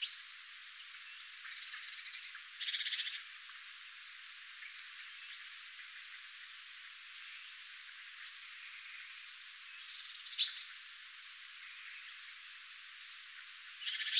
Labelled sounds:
Common Chaffinch (Fringilla coelebs)